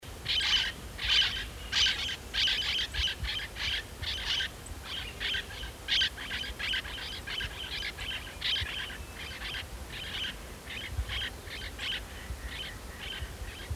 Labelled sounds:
Red-billed Parrot (Pionus sordidus)
- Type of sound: flight call
- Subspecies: saturatus
- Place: Magdalena: San Lorenzo ridge, Sierra Nevada de Santa Marta, Colombia
- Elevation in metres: 2220
- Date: 2007-02-07 08:25
- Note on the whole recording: Humid forest. Krabbe (2008) cut 2. Tape reference: B 60-71